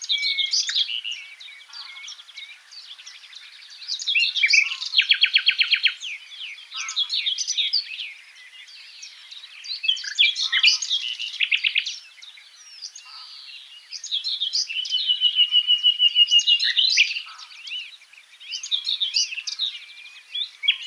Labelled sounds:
Common Nightingale (Luscinia megarhynchos)
- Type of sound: song